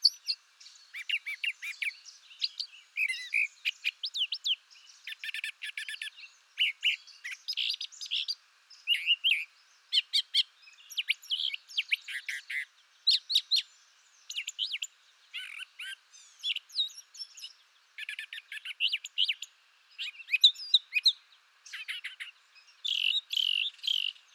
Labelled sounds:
Brown Thrasher (Toxostoma rufum)
- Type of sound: song